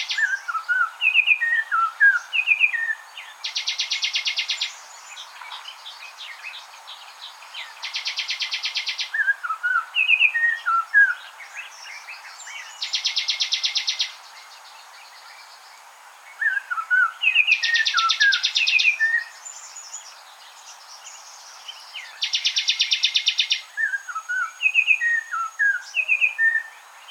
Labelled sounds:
Rwenzori Hill Babbler (Sylvia atriceps)
- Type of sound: song